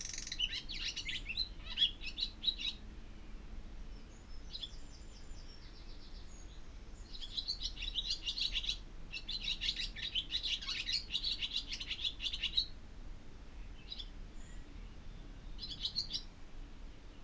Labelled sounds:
Barn Swallow (Hirundo rustica)
- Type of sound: song